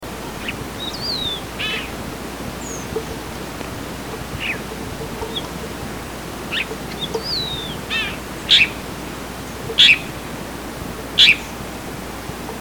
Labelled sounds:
Variable Oriole (Icterus pyrrhopterus)
- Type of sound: song
- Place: São Roque, São Paulo, Brazil
- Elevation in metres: 900
- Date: 2007-08-25 09:00